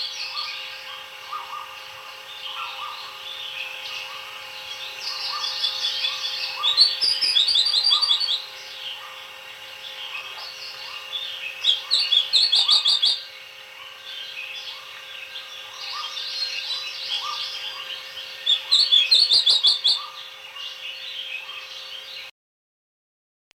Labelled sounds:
White-spectacled Warbler (Phylloscopus intermedius)
- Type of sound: song